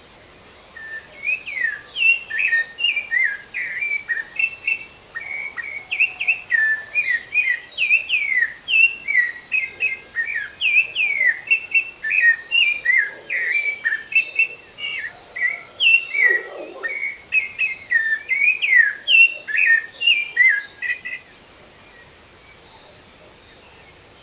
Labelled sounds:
Rufous-bellied Thrush (Turdus rufiventris)
- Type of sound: song